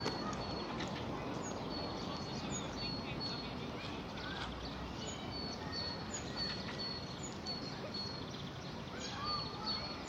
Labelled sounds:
Great Tit (Parus major)
- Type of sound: song
- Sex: male
- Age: adult
- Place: Vasaparken (near Stockholm), Stockholm Municipality, Stockholms län, Sweden
- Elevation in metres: 30
- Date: 2024-02-27 11:00